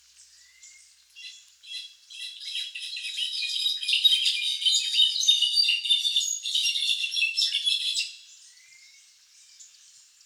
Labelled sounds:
Brown-backed Solitaire (Myadestes occidentalis)
- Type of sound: song
- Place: San Pablo Río Hondo, San Mateo Río Hondo, Oaxaca, Mexico
- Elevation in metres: 2700
- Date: 2021-10-03 09:30